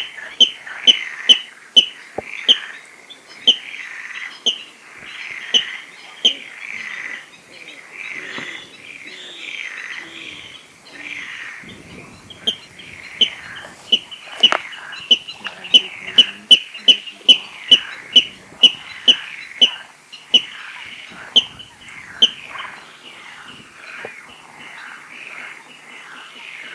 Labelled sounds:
Water Rail (Rallus aquaticus)
- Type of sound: song